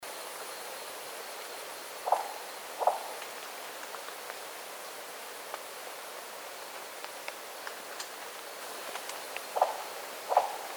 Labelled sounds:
Cinnabar Boobook (Ninox ios)
- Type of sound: song
- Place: Wolo, Kolaka Regency, South East Sulawesi, Indonesia
- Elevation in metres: 1890
- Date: 2018-09-18 01:53